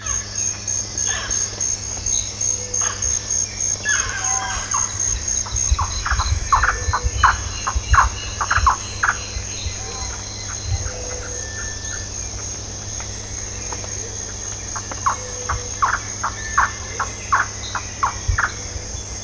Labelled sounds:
Manu Antbird (Cercomacra manu)
- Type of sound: call
- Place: Pantiacolla Lodge, Manu, Madre de Dios, Peru
- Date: 2001-10-10
- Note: two bursts of calling. Habitat: Evergreen lowland forest, Seasonally flooded forest. Ref: PC12B684